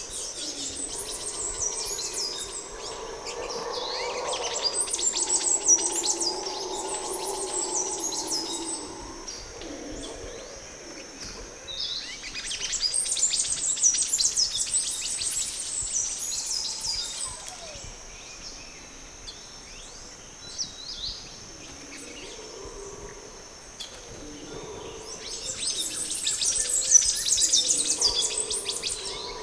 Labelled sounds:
Palm Tanager (Thraupis palmarum)
- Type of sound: song